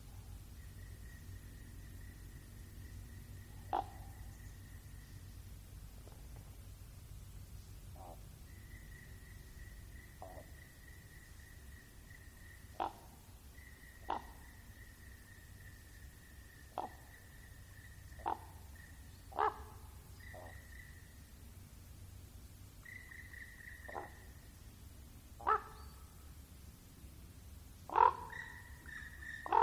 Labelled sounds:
Northern Raven (Corvus corax)
- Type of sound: call